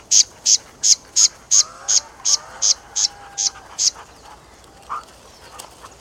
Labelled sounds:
Coastal Cisticola (Cisticola haematocephalus)
- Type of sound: call, song
- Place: Dar es Salaam, Kinondoni, Dar es Salam, Tanzania
- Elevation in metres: 0
- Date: 2019-10-26 10:00